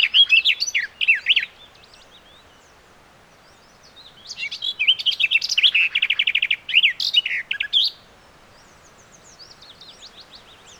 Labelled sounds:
Garden Warbler (Sylvia borin)